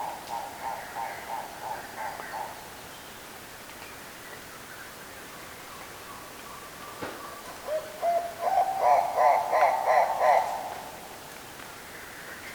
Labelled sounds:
Livingstone's Turaco (Tauraco livingstonii)
- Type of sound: song